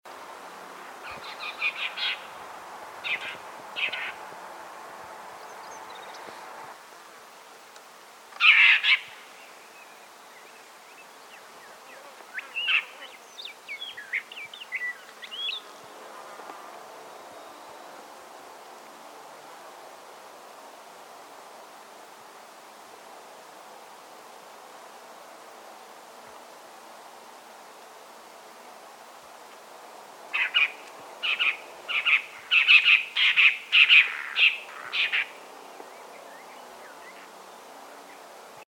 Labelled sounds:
Cactus Wren (Campylorhynchus brunneicapillus)
- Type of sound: call
- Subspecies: bryanti
- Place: Mesa la Pitahaya, Mexico
- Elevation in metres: 300
- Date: 2001-03-04 11:30
- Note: 6th recording of this territory